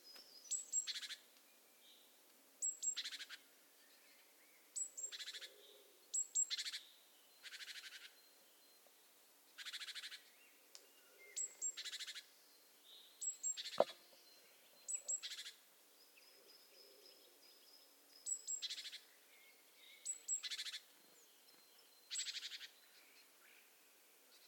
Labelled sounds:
Great Tit (Parus major)